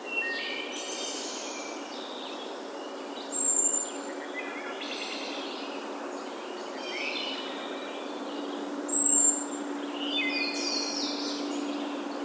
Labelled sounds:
Wood Thrush (Hylocichla mustelina)
- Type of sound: alarm call, song
- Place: Caryville, Campbell County, Tennessee, United States
- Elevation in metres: 320
- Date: 2016-04-23 07:30
- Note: High-pitched squeal at ~ 3.5 and 9 sec. marks